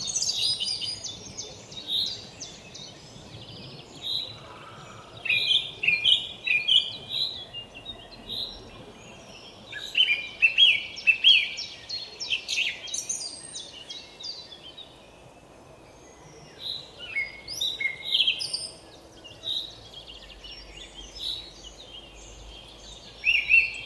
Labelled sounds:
Song Thrush (Turdus philomelos)
- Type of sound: song